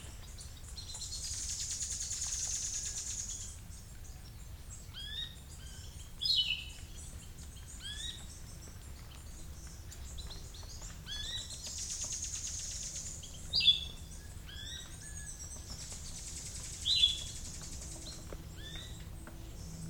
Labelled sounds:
Black-eared Hemispingus (Sphenopsis melanotis)
- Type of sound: song
- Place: San Antonio Del Tequendama, Cundinamarca, Colombia
- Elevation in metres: 2500
- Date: 2019-08-28 07:25